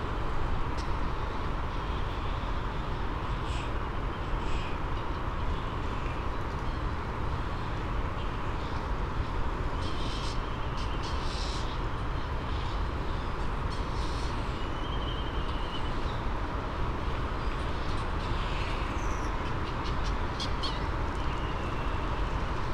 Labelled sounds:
Bonin Petrel (Pterodroma hypoleuca)